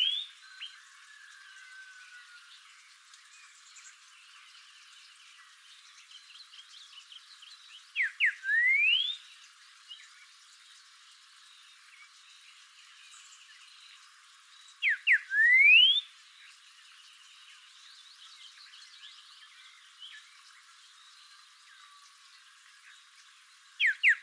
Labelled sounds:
Cinnamon-bellied Saltator (Saltator grandis)